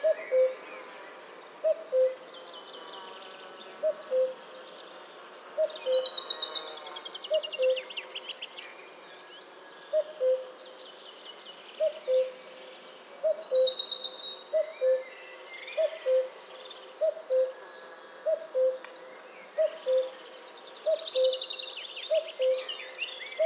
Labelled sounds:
Common Cuckoo (Cuculus canorus)
- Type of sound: song